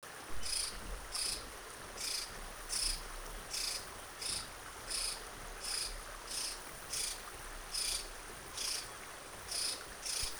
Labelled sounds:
Greyish-crowned Leafbird (Chloropsis lazulina)
- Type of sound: call
- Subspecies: melliana
- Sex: male
- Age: adult
- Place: Fuzhou, Fujian, China
- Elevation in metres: 80
- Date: 2023-01-20 06:51